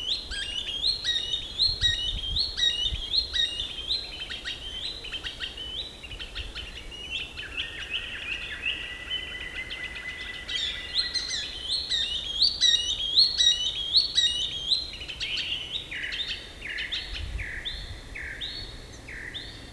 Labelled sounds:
Green Sandpiper (Tringa ochropus)